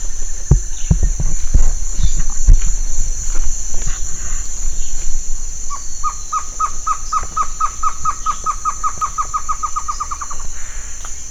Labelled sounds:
Great Antshrike (Taraba major)
- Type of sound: song